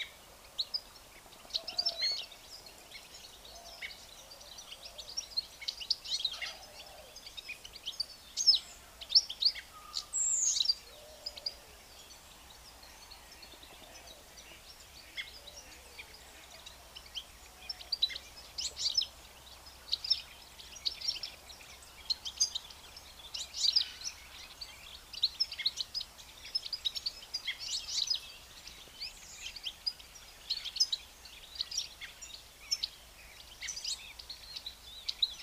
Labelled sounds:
Redwing (Turdus iliacus)